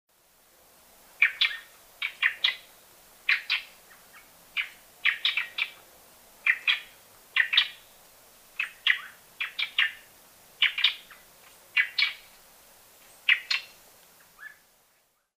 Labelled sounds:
Plain-tailed Wren (Pheugopedius euophrys)
- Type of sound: calls
- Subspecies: euophrys
- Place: Esmeraldas: Cayapachupa, Cordillera de Toisán, Cotacachi-Cayapas Ecological Reserve, Ecuador
- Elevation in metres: 3300